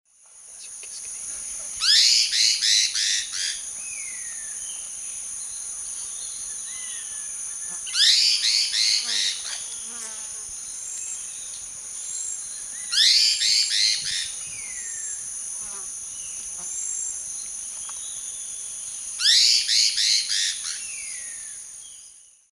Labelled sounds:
Lesser Kiskadee (Philohydor lictor)
- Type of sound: call, calls
- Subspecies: lictor
- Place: Sucumbíos: Imuyacocha (Lagartococha), Ecuador
- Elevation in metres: 190